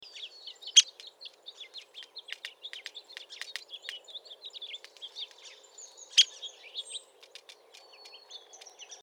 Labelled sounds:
Ladder-backed Woodpecker (Dryobates scalaris)
- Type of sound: call
- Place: Brady, McCulloch County, Texas, United States
- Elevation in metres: 550
- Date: 2015-11-07 17:30
- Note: Bird seen foraging low in mesquite tree. Actually flew over to a prickly pear and foraged momentarily